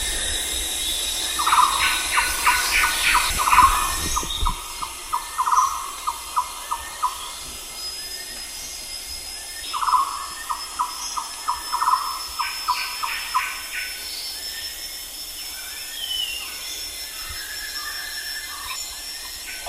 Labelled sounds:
Yellow-crowned Barbet (Psilopogon henricii)
- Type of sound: song
- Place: Taman Negara, Sungai Relau, Merapoh, Pahang, Malaysia
- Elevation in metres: 180
- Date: 2014-08-02 10:00